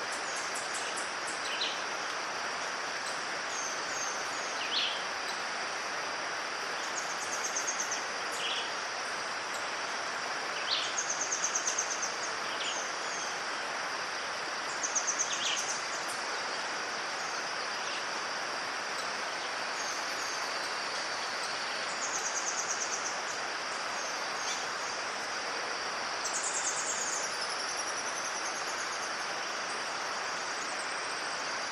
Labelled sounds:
Guira Tanager (Hemithraupis guira)